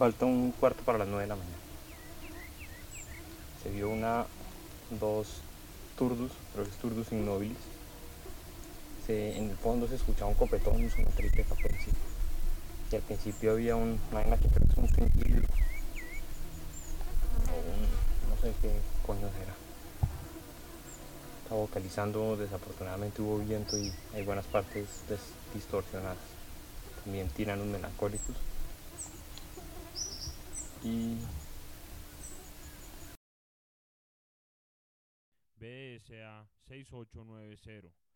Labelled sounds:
Campina Thrush (Turdus arthuri)